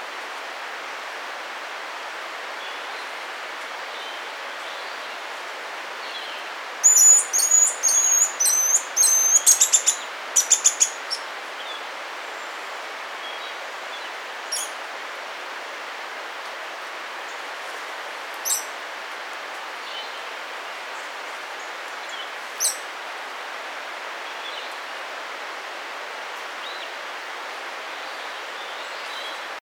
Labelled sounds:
White-tailed Tyrannulet (Mecocerculus poecilocercus)